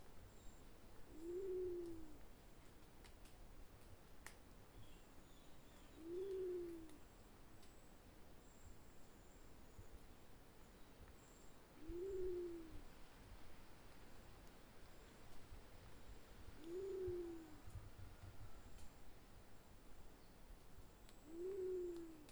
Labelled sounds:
White-throated Ground Dove (Pampusana xanthonura)
- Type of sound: song
- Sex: male
- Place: Rota, Rota Island, Micronesia
- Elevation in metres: 170
- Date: 2018-05-02 07:30
- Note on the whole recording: Male in native limestone habitat. Typical, low frequency cooing from top of Macaranga sp. tree. 10+min of recording available from recordist